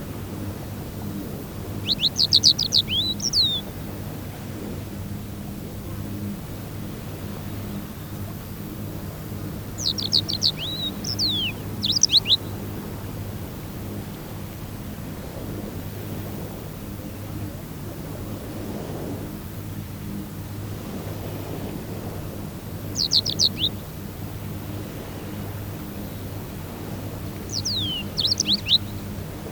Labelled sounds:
Eurasian Skylark (Alauda arvensis)